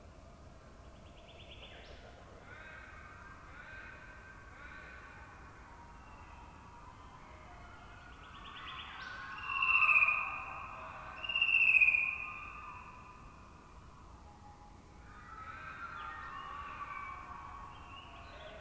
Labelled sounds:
Fan-tailed Cuckoo (Cacomantis flabelliformis)
- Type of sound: call, dawn song
- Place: Parawa, Yankalilla, South Australia, Australia
- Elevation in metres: 300
- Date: 2022-09-11 05:50
- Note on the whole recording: Recording made at dawn in plantation pine forest adjacent to eucalypt forest and pastures for sheep and cattle